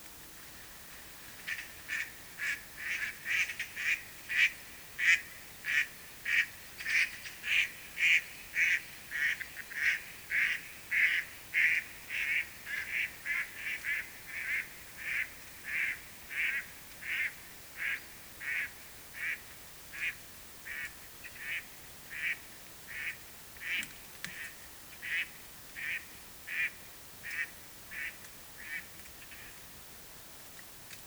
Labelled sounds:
Mallard (Anas platyrhynchos)
- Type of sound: call
- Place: Suedsee, Laupheim, Biberach, Tübingen, Baden-Württemberg, Germany
- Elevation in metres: 500
- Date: 2023-10-06 09:00